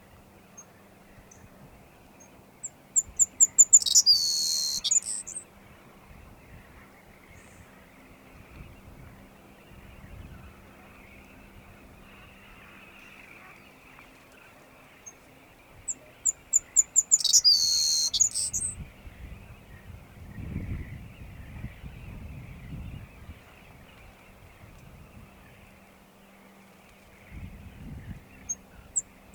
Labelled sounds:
Savannah Sparrow (Passerculus sandwichensis)
- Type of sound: song